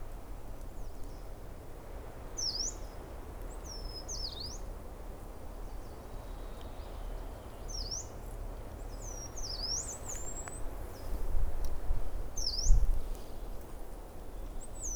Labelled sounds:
Yellow-browed Warbler (Phylloscopus inornatus)